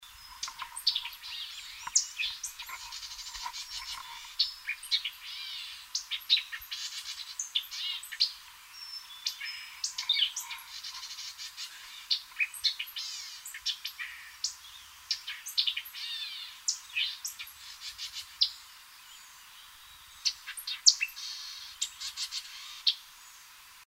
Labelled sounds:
White-eyed Vireo (Vireo griseus)
- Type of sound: song
- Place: Cumberland Falls, Whitley County, Kentucky, United States
- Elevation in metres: 240
- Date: 2015-04-25
- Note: It reminds me of a Yellow-breasted Chat, but quicker. Editing: High-pass filter, cutoff frequency 1kHz, some amplification. Equipment: Olympus WS-822 digital recorder with Audio-technica ATR 6550 shotgun